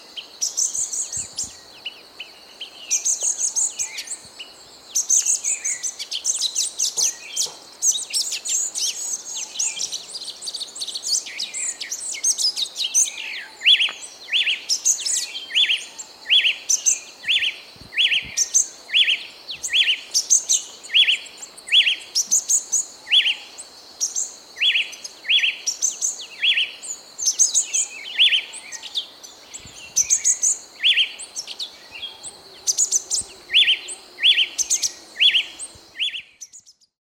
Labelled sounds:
Ochre-breasted Tanager (Chlorothraupis stolzmanni)
- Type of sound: dawn song